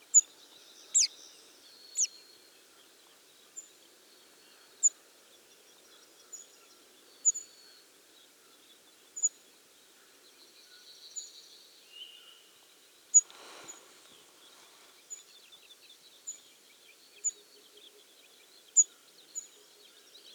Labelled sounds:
Olive-backed Pipit (Anthus hodgsoni)
- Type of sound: alarm call
- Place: Kabansky District, Buryatiya Republits, Russian Federation
- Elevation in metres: 460
- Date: 2019-06-22 05:00